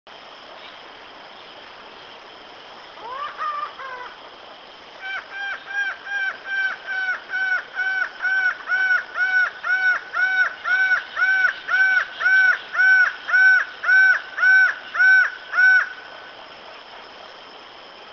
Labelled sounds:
Laughing Falcon (Herpetotheres cachinnans)
- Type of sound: song
- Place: Guarani de Goiás, Guarani de Goiás, Goiás, Brazil
- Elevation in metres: 605
- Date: 2014-08-20 17:20
- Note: Couple perched. Road near Terra Ronca cave entrance and Lapa stream